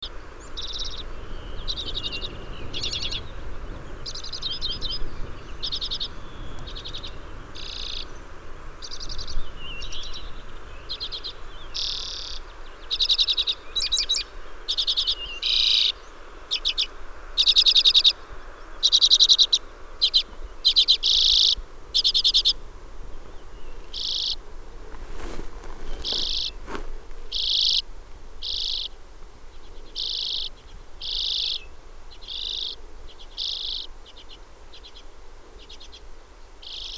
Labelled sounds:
Arctic Redpoll (Acanthis hornemanni)
- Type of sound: flight call
- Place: Tana, Finnmark, Norway
- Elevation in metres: 80
- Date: 2004-06-17